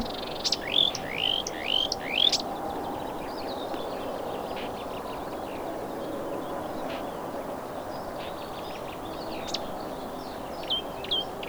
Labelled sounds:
Marsh Warbler (Acrocephalus palustris)
- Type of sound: song
- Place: Diepholz (near Borstel), Lower Saxony, Germany
- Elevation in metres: 40
- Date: 2023-06-12 06:30